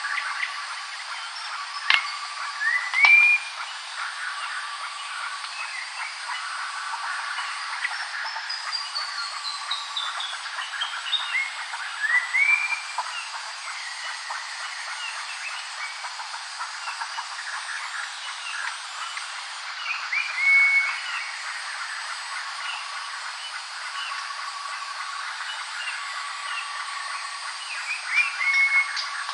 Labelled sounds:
Tanzanian Illadopsis (Illadopsis distans)
- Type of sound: song
- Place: Jozani Forest NP, Kusini, Unguja South Region, Tanzania
- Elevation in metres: 20
- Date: 2021-01-20 06:38